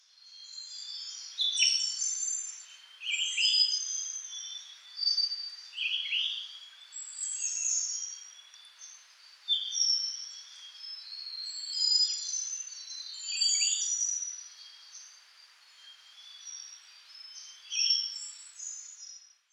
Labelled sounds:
Striated Bulbul (Alcurus striatus)
- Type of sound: call
- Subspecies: paulus
- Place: Phou Sam Soum, Xiangkhouang, Laos
- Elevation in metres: 2200
- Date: 2023-04-24 06:00